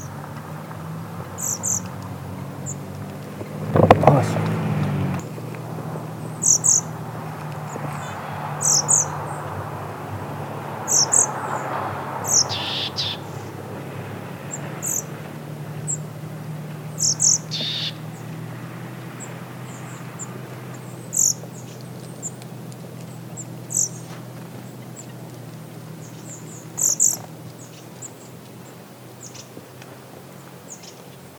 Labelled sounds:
Mexican Chickadee (Poecile sclateri)
- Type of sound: call